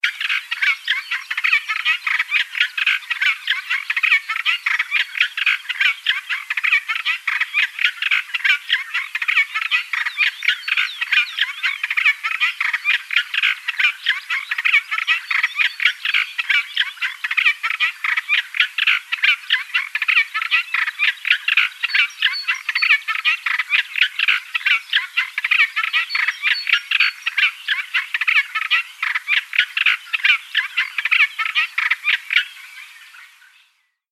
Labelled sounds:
Olive-tree Warbler (Hippolais olivetorum)
- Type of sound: song
- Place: Lesbos Prefecture, North Aegean, Egeo, Greece
- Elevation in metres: 20
- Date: 2014-04-26 07:00